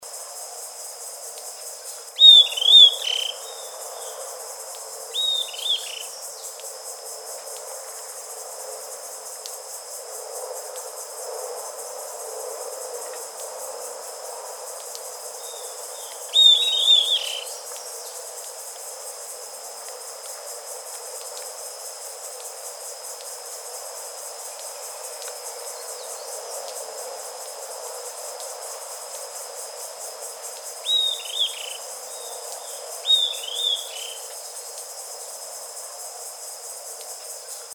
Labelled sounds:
Southern Antpipit (Corythopis delalandi)
- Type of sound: call
- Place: Poço Preto trail, Iguaçu NP, Parana state, Brazil
- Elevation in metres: 200
- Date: 2011-02-17 09:30
- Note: Response to playback from two or three birds. On-mic bird almost on ground in moderately-dense understory of temperate forest